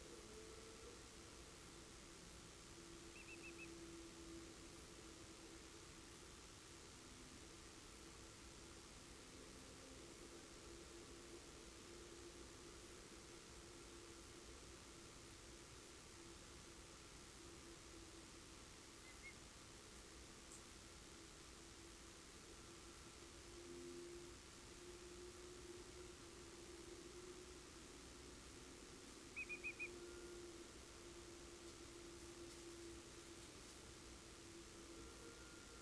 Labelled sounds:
Eurasian Whimbrel (Numenius phaeopus)
- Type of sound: nocturnal flight call
- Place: Guerfand, Saône-et-Loire, Bourgogne-Franche-Comté, France
- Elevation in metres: 200
- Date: 2022-08-16 02:30